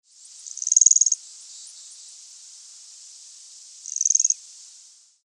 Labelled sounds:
Bay-capped Wren-Spinetail (Spartonoica maluroides)
- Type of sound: song
- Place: Mar Chiquita, Buenos Aires, Argentina
- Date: 2006-01-28